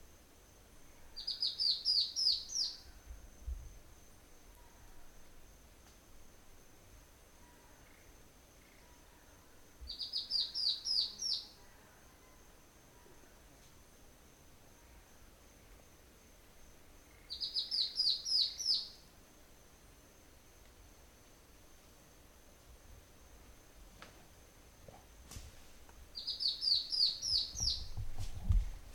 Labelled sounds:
Black-throated Antbird (Myrmophylax atrothorax)